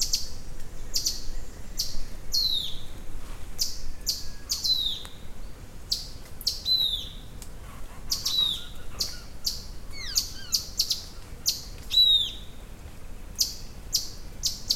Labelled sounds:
Spot-winged Antbird (Myrmelastes leucostigma)
- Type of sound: call